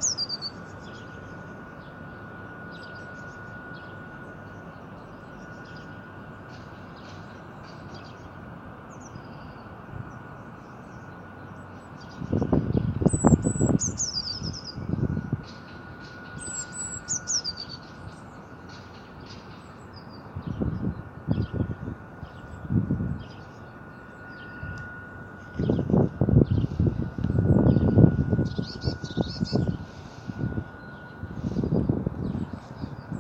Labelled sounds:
Eurasian Blue Tit (Cyanistes caeruleus)